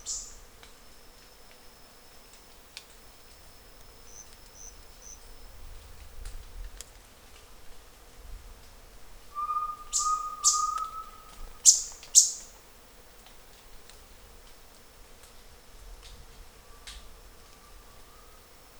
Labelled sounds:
Undulated Tinamou (Crypturellus undulatus)
- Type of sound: song